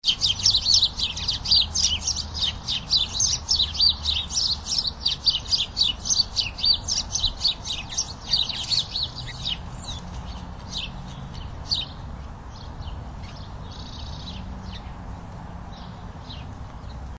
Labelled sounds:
House Sparrow (Passer domesticus)
- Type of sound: group display of multiple males pursuing female
- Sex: female, male
- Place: Swan Lake, Victoria, Vancouver Island, BC, Canada
- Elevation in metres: 60
- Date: 2011-02-22 10:00